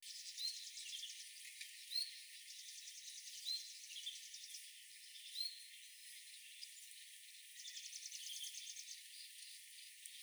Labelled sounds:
White-rumped Munia (Lonchura striata)
- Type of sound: call, song
- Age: adult
- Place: Shanghai, Shang Hai Shi, China
- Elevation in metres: 10
- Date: 2022-10-26 11:34